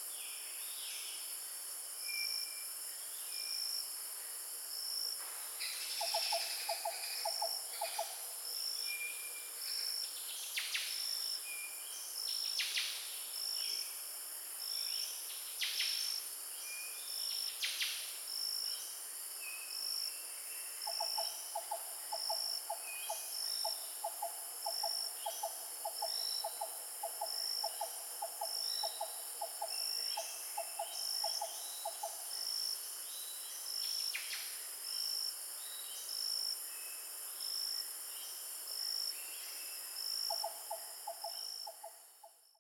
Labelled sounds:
Maroon-breasted Philentoma (Philentoma velata)